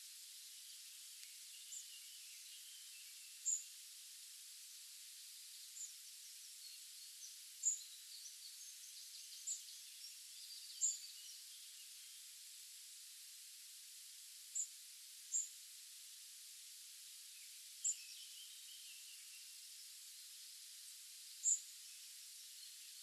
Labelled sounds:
Eurasian Wren (Troglodytes troglodytes)
- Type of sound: begging call